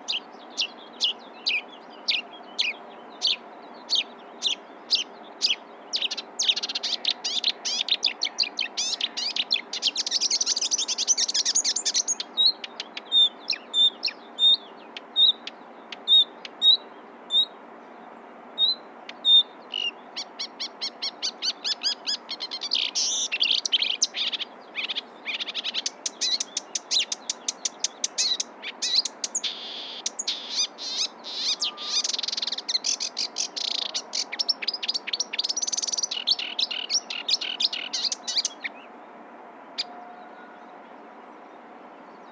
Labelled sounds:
Marsh Warbler (Acrocephalus palustris)
- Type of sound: song